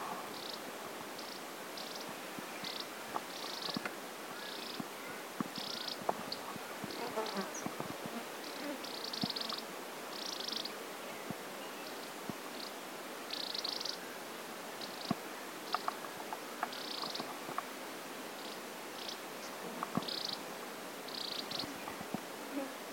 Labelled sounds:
Jameson's Firefinch (Lagonosticta rhodopareia)
- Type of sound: song
- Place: Klerksdorp, Southern DC, North West, South Africa
- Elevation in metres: 1500
- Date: 2018-05-17 08:30
- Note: Vegetation mixed scrub. Bird had red lores and blue/black bill